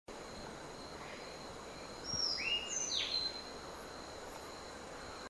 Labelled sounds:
Rusty Thicketbird (Cincloramphus rubiginosus)
- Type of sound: song
- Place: Kilu Ridge, Kimbe Bay, New Britain, Papua New Guinea
- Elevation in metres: 150
- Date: 2009-08-21 17:30
- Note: Bird not seen well but 99% sure of the ID